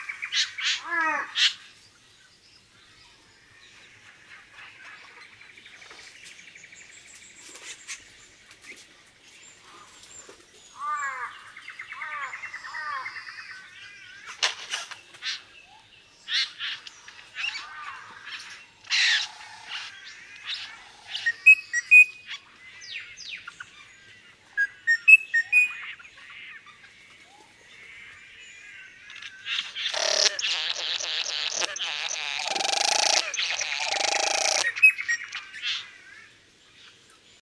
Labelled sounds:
Satin Bowerbird (Ptilonorhynchus violaceus)
- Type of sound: call